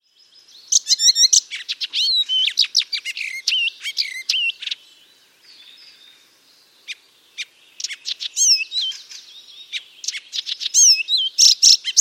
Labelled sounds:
Icterine Warbler (Hippolais icterina)
- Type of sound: song
- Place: Staupshaugen, Levanger, Nord-Trøndelag, Norway
- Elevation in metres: 20
- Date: 2017-05-30 05:00